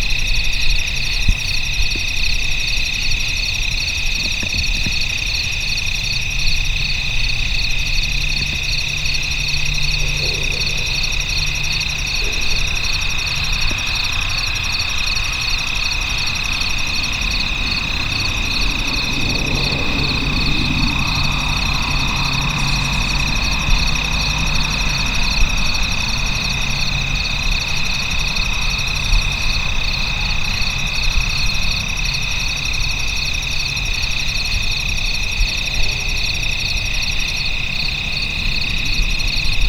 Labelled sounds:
Black-horned tree cricket (Oecanthus nigricornis)
- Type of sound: calling song
- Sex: male
- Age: adult
- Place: Croton Point Park, Croton-on-Hudson, Westchester County, New York, United States
- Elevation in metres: 30
- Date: 2023-09-22 20:45
- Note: Very low and slow due to cold temperature. Sounds very much like warmer O. latipennis, but notably faster and higher-pitched than that species at the same temperature